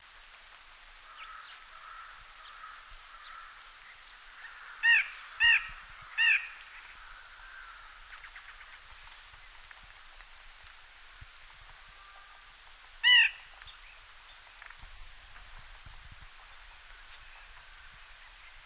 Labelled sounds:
White-breasted Nuthatch (Sitta carolinensis)
- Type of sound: call
- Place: Mount Laguna, CA, United States
- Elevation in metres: 1400
- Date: 2007-02-21 10:10
- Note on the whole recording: ID certainty 100%. (Archiv. tape 501 side A track 112 seq. A)